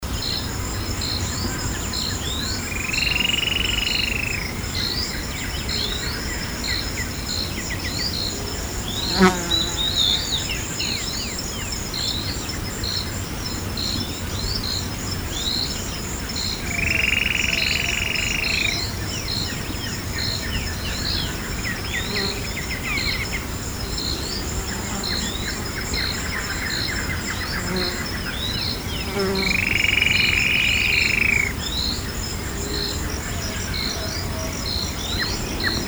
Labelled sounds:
Caatinga Antwren (Herpsilochmus sellowi)
- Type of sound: song
- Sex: female, male
- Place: Cavernas do Peruaçu National Park, Brazil
- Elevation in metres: 800
- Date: 1999-12-21 08:10
- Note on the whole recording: caatinga bordering humid forest